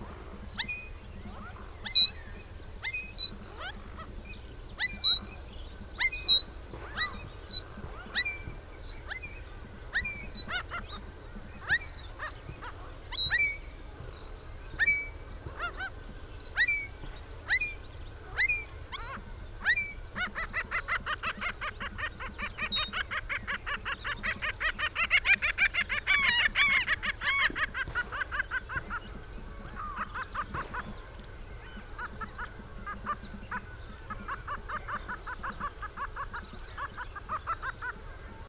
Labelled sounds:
Common Gull (Larus canus)
- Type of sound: call